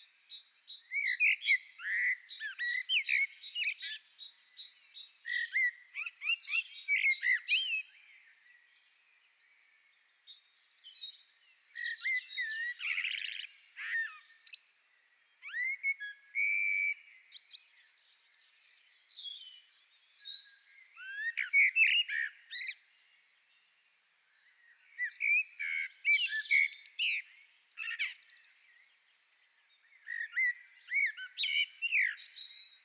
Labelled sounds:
Common Blackbird (Turdus merula)
- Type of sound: dawn song